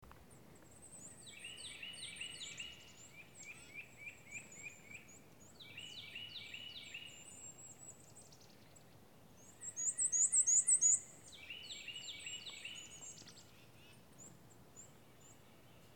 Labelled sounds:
Black-and-white Warbler (Mniotilta varia)
- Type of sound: song
- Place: Bankhead National Forest, NW Road, Lawrence County, Alabama, United States
- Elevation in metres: 260
- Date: 2014-03-22 08:00